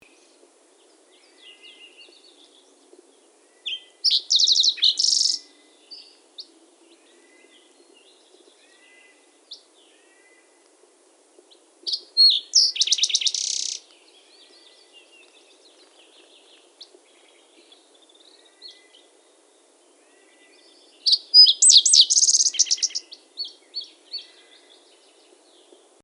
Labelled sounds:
Green-tailed Towhee (Pipilo chlorurus)
- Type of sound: song
- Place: Eldorado National Forest (near South Lake Tahoe), Alpine, California, United States
- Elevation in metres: 2600
- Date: 2013-06-22 05:00